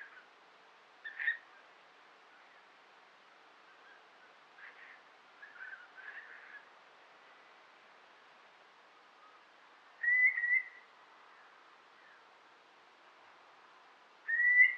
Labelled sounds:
Eurasian Curlew (Numenius arquata)
- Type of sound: flight call